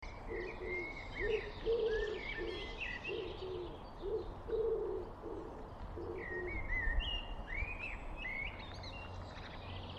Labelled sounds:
Common Wood Pigeon (Columba palumbus)
- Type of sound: song
- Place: Heikkilä, Kirkkonummi, Uusimaa, Finland
- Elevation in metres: 30
- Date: 2015-04-20 17:25